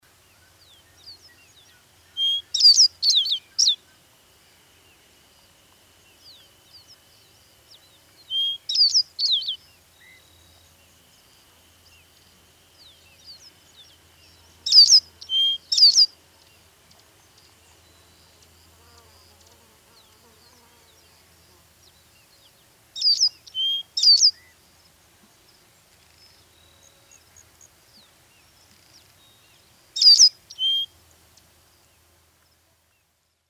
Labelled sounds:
Pearly-bellied Seedeater (Sporophila pileata)
- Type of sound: song
- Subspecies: pileata
- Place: Itirapina, SP, Brazil
- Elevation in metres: 750
- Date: 2002-12-20 07:44
- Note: Same place. Different male